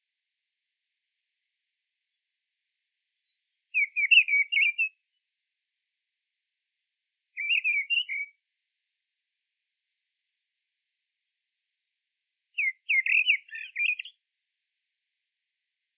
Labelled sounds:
Mistle Thrush (Turdus viscivorus)
- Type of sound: song